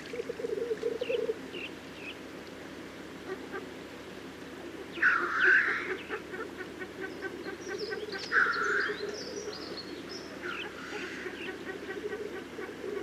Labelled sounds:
Black Grouse (Lyrurus tetrix)